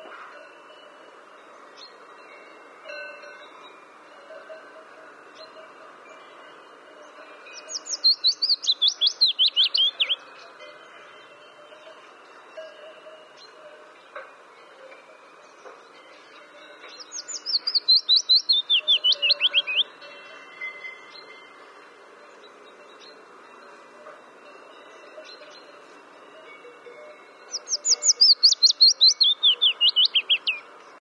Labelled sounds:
Willow Warbler (Phylloscopus trochilus)
- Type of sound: song